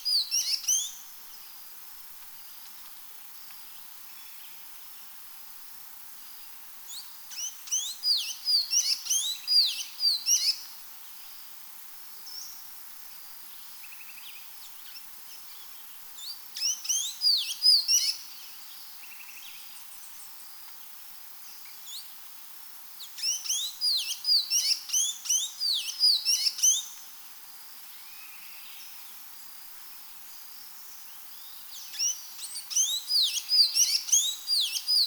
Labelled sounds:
Sayaca Tanager (Thraupis sayaca)
- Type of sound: song